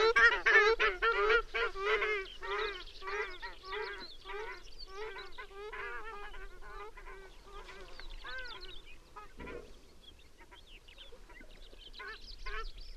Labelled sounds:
Ruddy Shelduck (Tadorna ferruginea)
- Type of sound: call